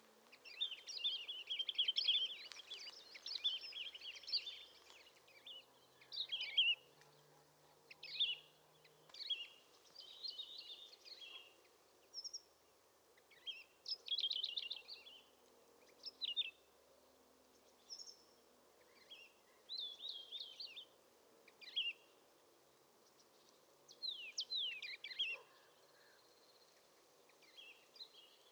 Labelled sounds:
Woodlark (Lullula arborea)
- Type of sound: alarm call, call, flight call, subsong
- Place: Moisson, Yvelines, Île-de-France, France
- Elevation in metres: 30
- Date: 2021-03-07 08:00